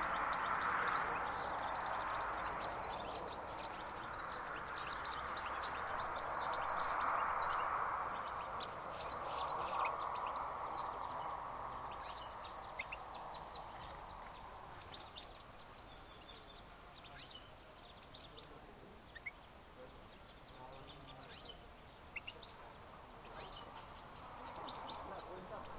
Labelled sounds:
European Goldfinch (Carduelis carduelis)